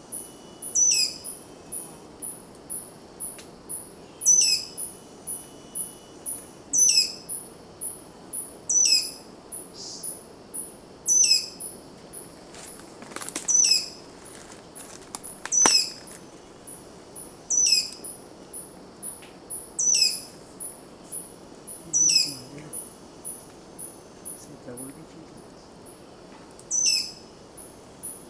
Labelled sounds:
Cundinamarca Antpitta (Grallaria kaestneri)
- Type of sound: alarm call